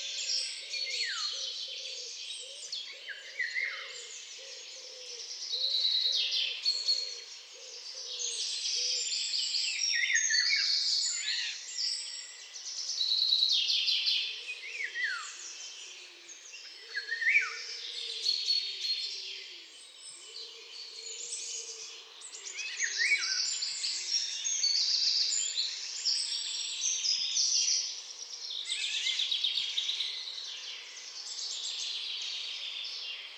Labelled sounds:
Eurasian Golden Oriole (Oriolus oriolus)
- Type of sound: song